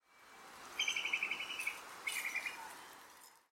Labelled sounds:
Iberian Green Woodpecker (Picus sharpei)
- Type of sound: call
- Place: Miradouro do Vale do Cávado, Braga, Portugal
- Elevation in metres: 180
- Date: 2023-07-19 18:06